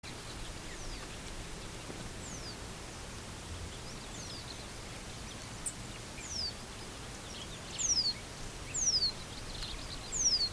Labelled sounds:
Chinese Penduline Tit (Remiz consobrinus)
- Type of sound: call, song
- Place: Khasan, Khasanskiy rayon, Primorskiy kray, Russian Federation
- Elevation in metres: 30
- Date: 2015-05-07 08:30